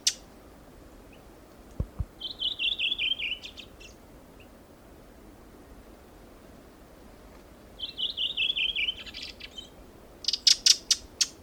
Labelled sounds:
Redwing (Turdus iliacus)